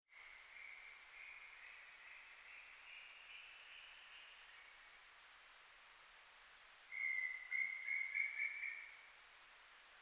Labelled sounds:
Brown Tinamou (Crypturellus obsoletus)
- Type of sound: song
- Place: Poço Verde, Parque Nacional das Araucárias, Ponte Serrada, Santa Catarina, Brazil
- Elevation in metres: 880
- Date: 2009-05-22